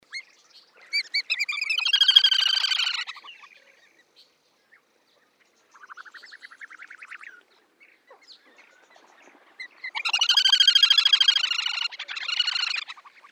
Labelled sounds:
Little Grebe (Tachybaptus ruficollis)
- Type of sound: duet, song
- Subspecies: capensis
- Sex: female, male
- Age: adult
- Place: Ekurhuleni (near Nigel), East Rand, Gauteng, South Africa
- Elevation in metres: 1600
- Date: 2005-12-30 08:30